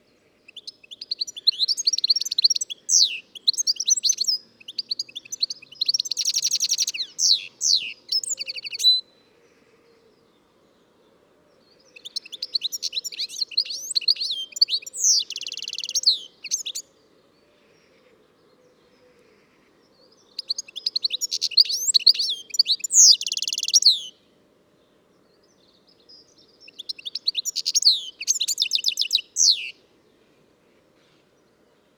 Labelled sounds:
European Goldfinch (Carduelis carduelis)
- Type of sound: song
- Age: adult
- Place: Billericay, Essex, England, United Kingdom
- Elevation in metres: 50
- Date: 2023-06-24 05:20
- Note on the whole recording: Recorded in a housing estate. The bird was singing from the top of a telecommunications pole